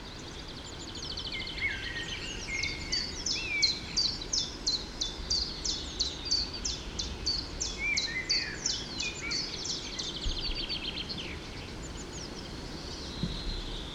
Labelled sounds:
Common Chiffchaff (Phylloscopus collybita)
- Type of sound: song
- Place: Ale Municipality, Västra Götalands län, Sweden
- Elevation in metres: 30
- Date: 2019-05-21 08:00
- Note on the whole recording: In a high birch close to water. Telia Pro 5W with Stereo DAT mic, no filtering. The song is off beat and more variable compared to the most common version of chiffchaff song